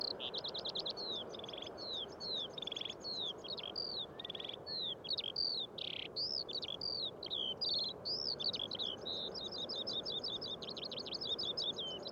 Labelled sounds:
Eurasian Skylark (Alauda arvensis)
- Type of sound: imitation, song, mimicry/imitation
- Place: Coddstown, Wexford, County Wexford, Ireland
- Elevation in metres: 0
- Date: 2022-04-16 08:30